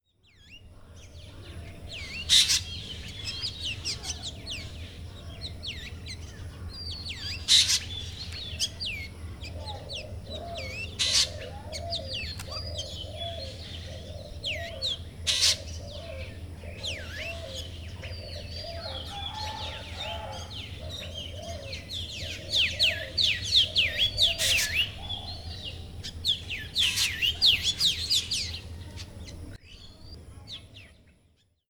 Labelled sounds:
Black Drongo (Dicrurus macrocercus)
- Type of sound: call
- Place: Sreemangal Upazila (near Sreemangal), Moulvibazar, Sylhet Division, Bangladesh
- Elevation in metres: 20
- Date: 2015-06-09 05:00